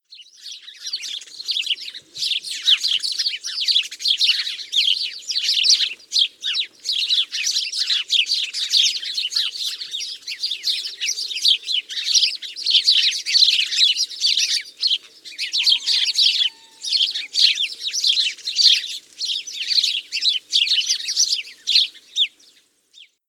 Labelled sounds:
Italian Sparrow (Passer italiae)
- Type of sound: call, calls of a flock
- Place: Avesa, Verona, Veneto, Italy
- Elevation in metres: 100
- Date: 2012-03-25 05:00